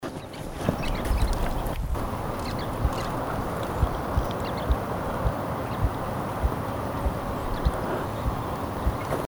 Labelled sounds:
Chestnut-collared Longspur (Calcarius ornatus)
- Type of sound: flight call
- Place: Griffith Park (near Los Angeles), Los Angeles County, California, United States
- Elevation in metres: 300
- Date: 2022-10-08 09:00